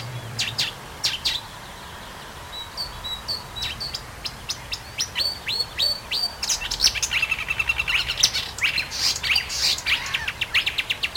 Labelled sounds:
Marsh Warbler (Acrocephalus palustris)
- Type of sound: song